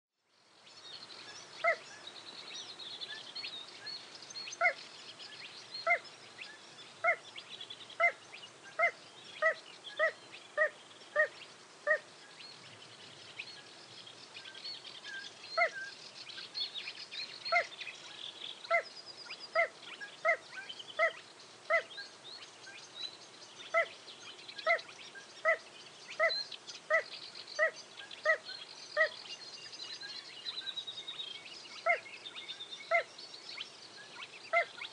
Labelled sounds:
Little Crake (Zapornia parva)
- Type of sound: song
- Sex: male
- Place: Hjälstaviken, Uppland, Sweden
- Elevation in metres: 0
- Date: 2013-05-27 22:50
- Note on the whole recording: Same bird on XC135338 - XC135340, with a second bird in the background (that bird is in the foreground on XC135341 - XC135342)